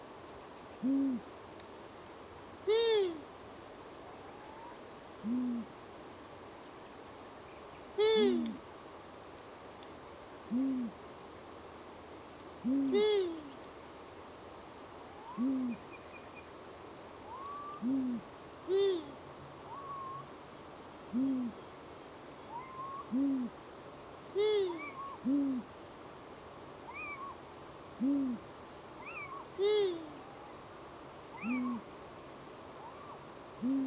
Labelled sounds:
Long-eared Owl (Asio otus)
- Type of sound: call, song, interaction calls
- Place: Chassey, Côte-d'Or, Bourgogne-Franche-Comté, France
- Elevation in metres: 340
- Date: 2023-04-10 05:30